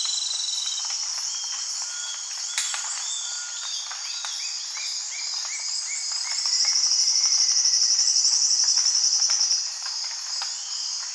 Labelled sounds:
White-chested Puffbird (Malacoptila fusca)
- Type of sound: song